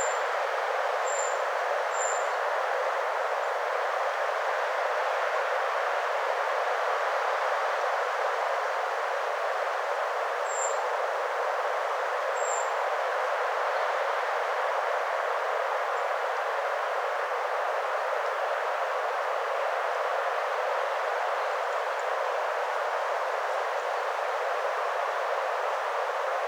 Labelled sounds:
Eurasian Treecreeper (Certhia familiaris)